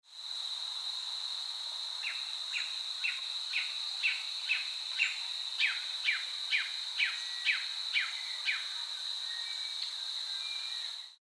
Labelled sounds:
Northern Puffback (Dryoscopus gambensis)
- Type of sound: call
- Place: Echuya Central Forest Reserve, Kabale, Western Region, Uganda
- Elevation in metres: 2400
- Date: 2015-02-25 08:18